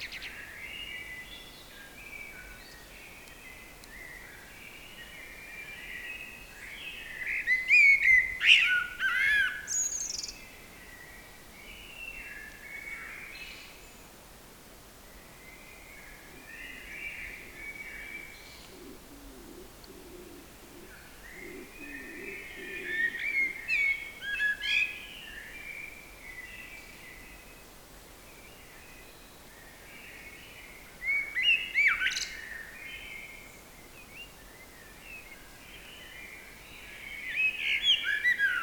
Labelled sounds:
Common Blackbird (Turdus merula)
- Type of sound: song